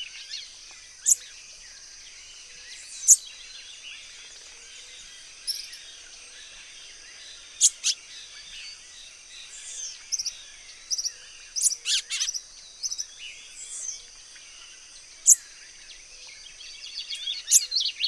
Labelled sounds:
Scarlet-rumped Tanager (Ramphocelus passerinii)
- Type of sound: call